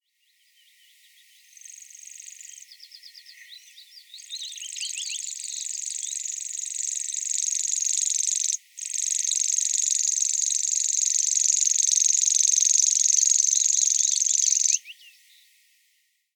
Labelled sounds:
Common Grasshopper Warbler (Locustella naevia)
- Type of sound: song
- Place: Fieler Moor, Nordhastedt, Dithmarschen, Schleswig-Holstein, Germany
- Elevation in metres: 0
- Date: 2013-04-26 06:47